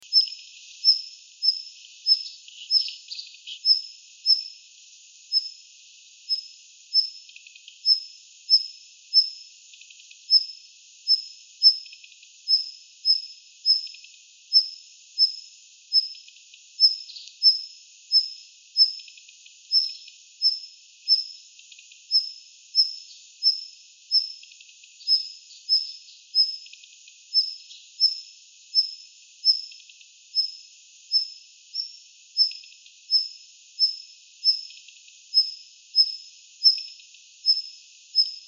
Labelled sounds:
Daurian Redstart (Phoenicurus auroreus)
- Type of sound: call
- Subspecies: auroreus
- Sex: female
- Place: Xialongmen National Forest Reserve, Beijing, China
- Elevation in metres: 850
- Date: 2012-08-13 14:00